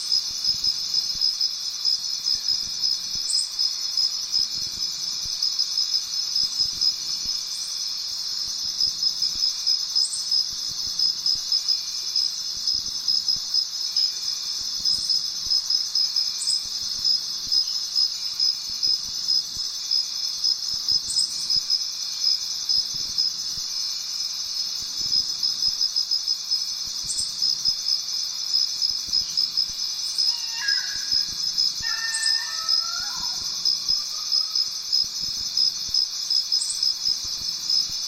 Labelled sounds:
New Guinea Scrubfowl (Megapodius decollatus)